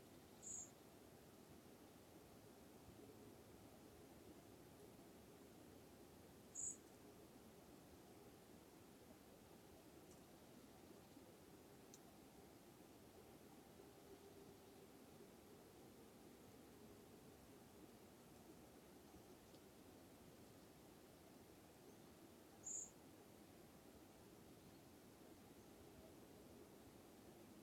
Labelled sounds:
Common Blackbird (Turdus merula)
- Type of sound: call